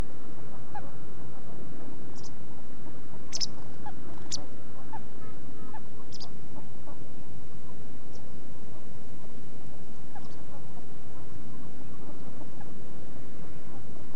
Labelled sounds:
White Wagtail (Motacilla alba)
- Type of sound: flight call
- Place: Carne, Wexford, County Wexford, Ireland
- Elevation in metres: 0
- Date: 2022-08-13 07:00